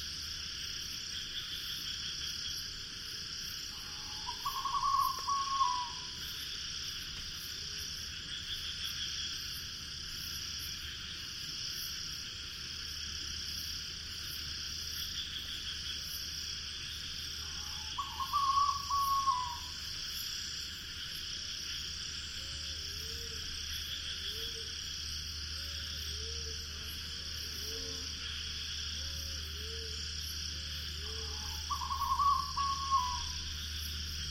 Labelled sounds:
Philippine Pitta (Erythropitta erythrogaster)
- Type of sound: song